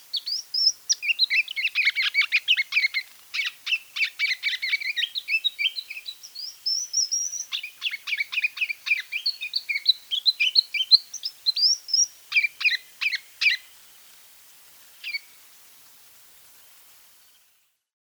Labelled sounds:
Ruby-crowned Kinglet (Corthylio calendula)
- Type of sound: song